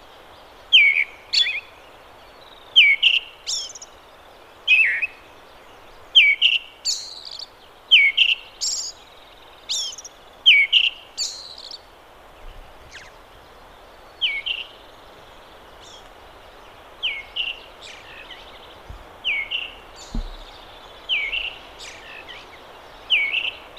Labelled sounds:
Eyebrowed Thrush (Turdus obscurus)
- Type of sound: song